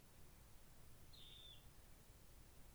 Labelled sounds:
Dunlin (Calidris alpina)
- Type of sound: nocturnal flight call
- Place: Great Britain (near Ulverston), Cumbria, England, United Kingdom
- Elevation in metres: 20
- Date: 2020-04-26 03:25
- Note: NFC recorded over urban area